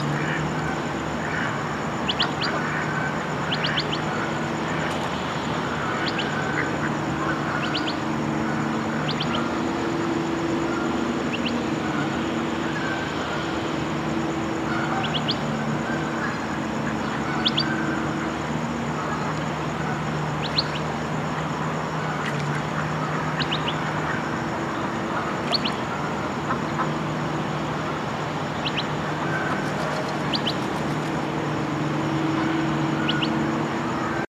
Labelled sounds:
Mallard (Anas platyrhynchos)
- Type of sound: call